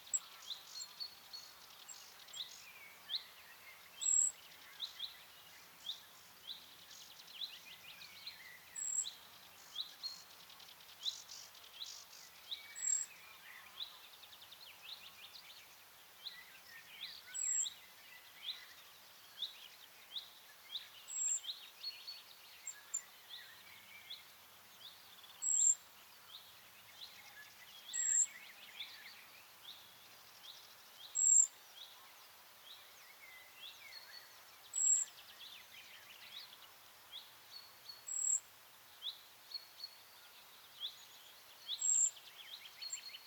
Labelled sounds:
Eurasian Treecreeper (Certhia familiaris)